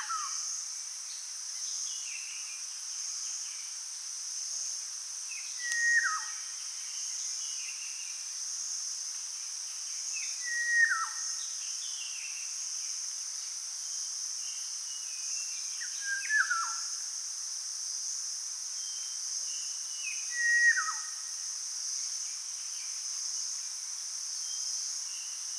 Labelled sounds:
Slender-billed Oriole (Oriolus tenuirostris)
- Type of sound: song